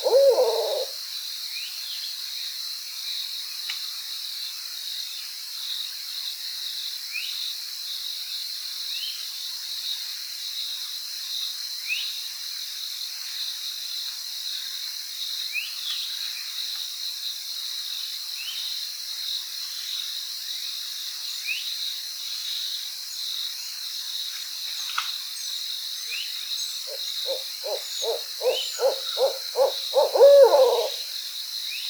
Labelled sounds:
Barred Owl (Strix varia)